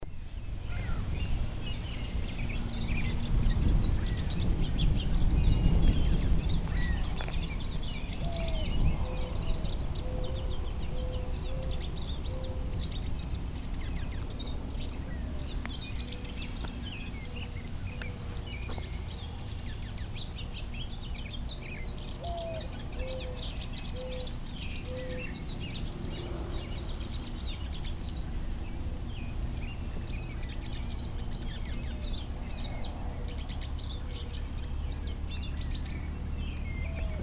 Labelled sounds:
Pine Siskin (Spinus pinus)
- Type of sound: song
- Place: Fort Peck, Valley County, Montana, United States
- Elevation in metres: 600
- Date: 2016-05-07 11:55